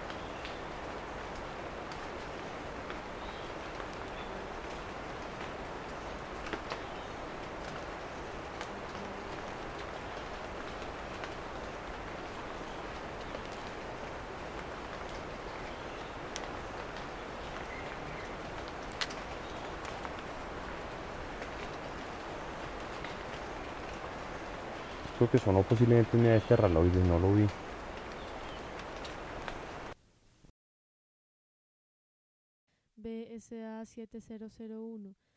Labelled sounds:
Andean Solitaire (Myadestes ralloides)